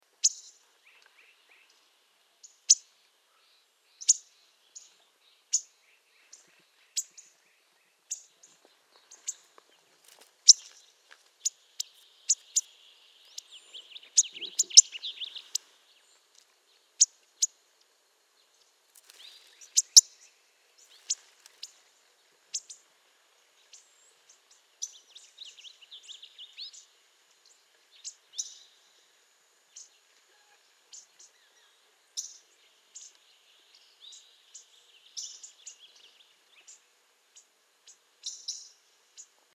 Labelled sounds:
Indigo Bunting (Passerina cyanea)
- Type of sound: call
- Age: juvenile
- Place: Leslie Canyon National Wildlife Refuge, Cochise County, Arizona, United States
- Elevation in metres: 1400
- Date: 2020-08-07 06:20
- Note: calls from three fledged, perhaps still dependent, juveniles